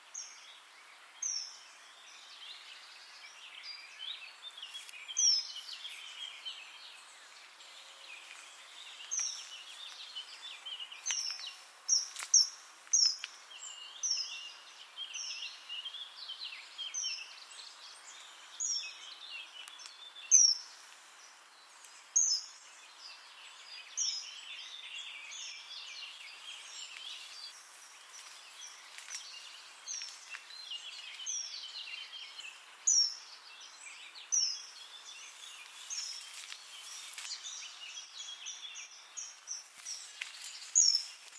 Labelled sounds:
Common Kingfisher (Alcedo atthis)